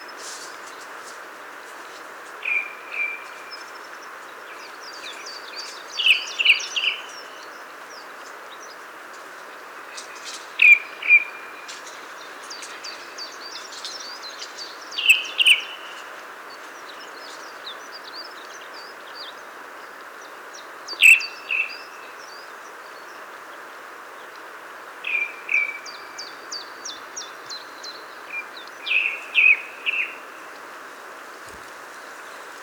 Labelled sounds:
Ring Ouzel (Turdus torquatus)
- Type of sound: song
- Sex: male
- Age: adult
- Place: Kvaløya (near Buvikvoll), Tromsø, Troms og Finnmark, Norway
- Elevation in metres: 180
- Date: 2019-05-07 06:00
- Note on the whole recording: Rocky habitat